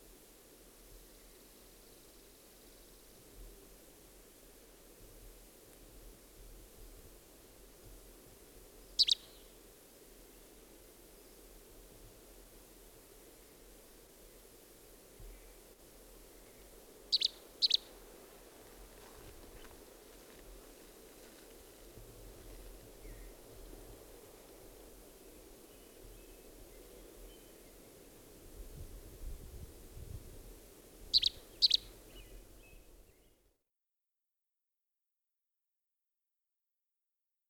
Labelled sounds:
American Grey Flycatcher (Empidonax wrightii)
- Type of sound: song